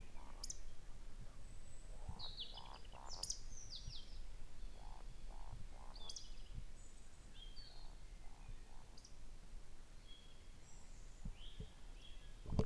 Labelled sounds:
Eurasian Woodcock (Scolopax rusticola)
- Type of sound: song
- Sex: male
- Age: adult
- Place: Mata do Estado, Portugal
- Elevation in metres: 300
- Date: 2023-04-09 20:40